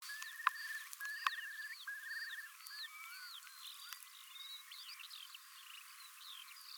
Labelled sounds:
Eurasian Curlew (Numenius arquata)
- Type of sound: flight call
- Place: Khromtau District, Aktobe, Kazakhstan
- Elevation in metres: 260
- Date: 2014-04-28 09:00